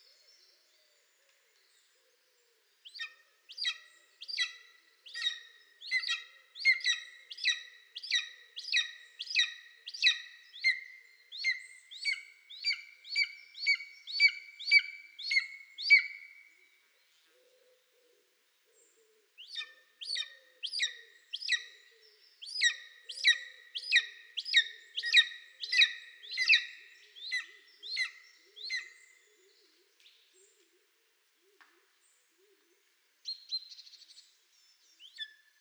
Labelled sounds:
Golden Eagle (Aquila chrysaetos)
- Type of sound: begging call